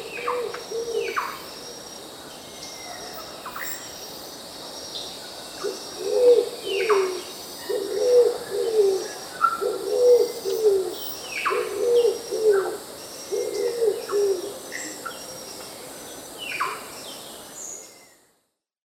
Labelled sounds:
Claret-breasted Fruit Dove (Ptilinopus viridis)
- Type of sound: song